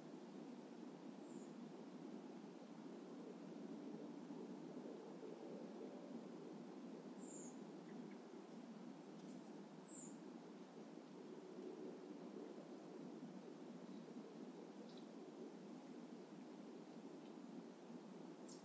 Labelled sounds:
Redwing (Turdus iliacus)
- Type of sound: call